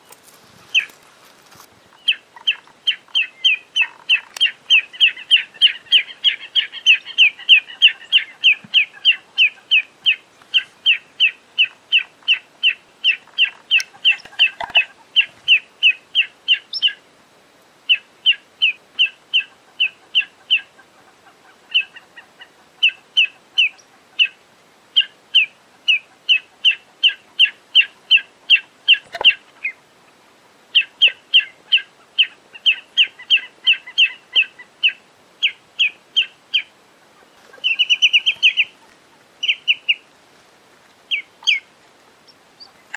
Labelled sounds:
Lesser Yellowlegs (Tringa flavipes)
- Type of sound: song
- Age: adult
- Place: Santa Rita do Novo Destino, Goiás, Chácara Jayrson, Brazil
- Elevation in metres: 500
- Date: 2021-09-09 8:50